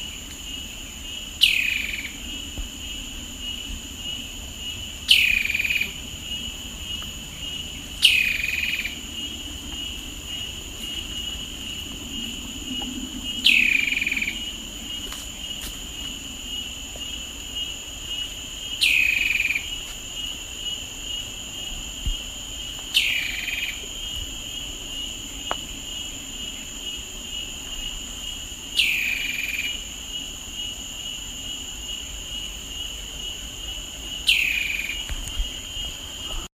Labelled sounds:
Spot-backed Antshrike (Hypoedaleus guttatus)
- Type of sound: call